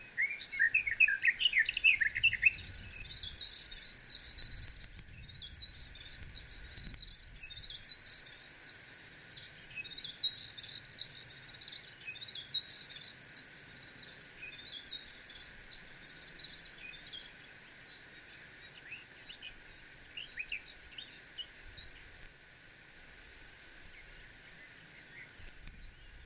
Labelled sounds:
Garden Warbler (Sylvia borin)
- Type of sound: song